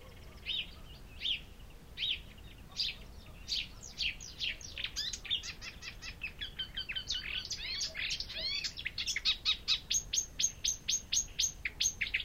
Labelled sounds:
Marsh Warbler (Acrocephalus palustris)
- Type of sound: song